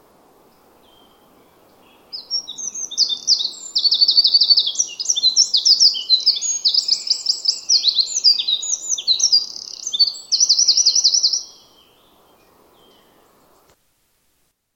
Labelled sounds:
Eurasian Wren (Troglodytes troglodytes)
- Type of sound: song
- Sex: male
- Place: Skövde, Skövde Municipality, Västra Götalands län, Sweden
- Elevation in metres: 260
- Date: 2023-05-13 05:30